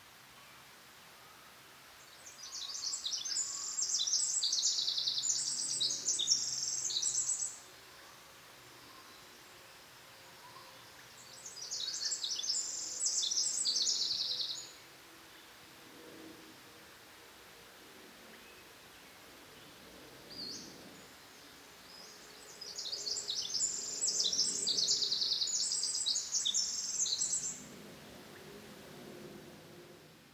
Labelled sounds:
Pacific Wren (Troglodytes pacificus)
- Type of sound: song
- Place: Marshall Park, Multnomah County, Oregon, United States
- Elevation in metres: 90
- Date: 2020-05-23 18:19
- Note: Singing on territory in typical habitat